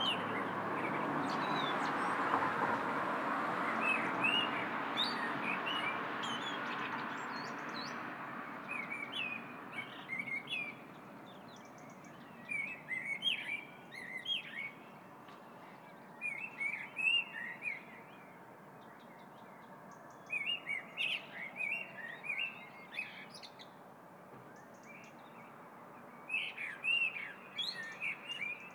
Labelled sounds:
Common Blackbird (Turdus merula)
- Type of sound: song